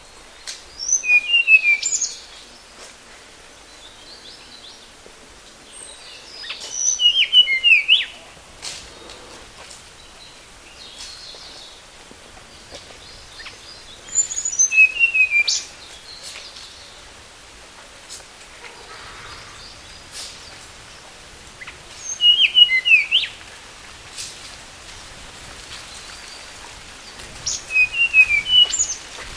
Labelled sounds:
Sulawesi Blue Flycatcher (Cyornis omissus)
- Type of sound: song
- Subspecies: omissus
- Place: Lore Lindu National Park, Sulawesi, Indonesia
- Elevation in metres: 1900
- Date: 2015-10-13 08:30